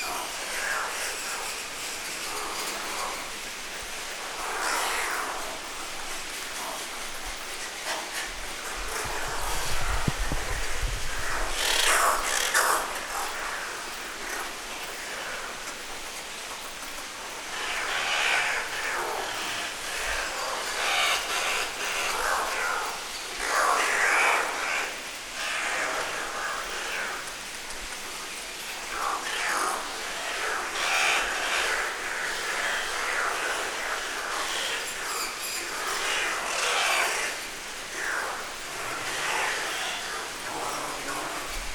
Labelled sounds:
Oilbird (Steatornis caripensis)